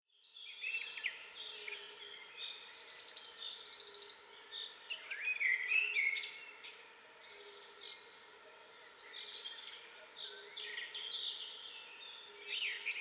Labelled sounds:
Wood Warbler (Phylloscopus sibilatrix)
- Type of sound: song
- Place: Dol's'k, Lyubeshivs'kyi district, Volyn Oblast, Ukraine
- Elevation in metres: 140
- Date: 2023-05-15 19:45